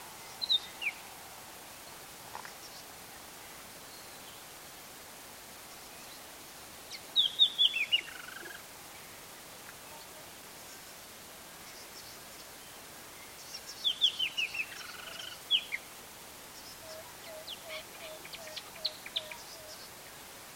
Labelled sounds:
Chestnut-vented Warbler (Curruca subcoerulea)
- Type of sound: song
- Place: Graaff-Reinet, Western District, Eastern Cape, South Africa
- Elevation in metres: 800
- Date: 2019-02-13 07:00